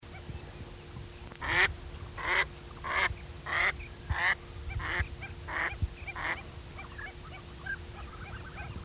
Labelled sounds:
Yellow-billed Pintail (Anas georgica)
- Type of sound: flight call
- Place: Jujuy: Laguna Runtuyoc, Argentina
- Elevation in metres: 3500
- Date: 2009-03-22 12:30
- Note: Tape ref. A 70-71